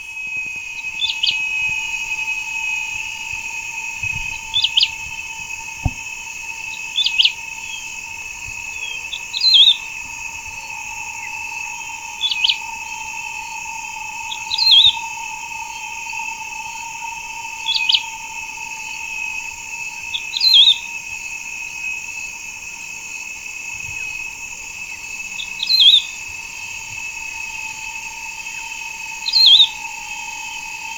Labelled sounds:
Wedge-tailed Grass Finch (Emberizoides herbicola)
- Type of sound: song
- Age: adult
- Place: Campestre de Goiás, Campestre de Goiás, Goiás, Brazil
- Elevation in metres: 650
- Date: 2021-10-12 8:04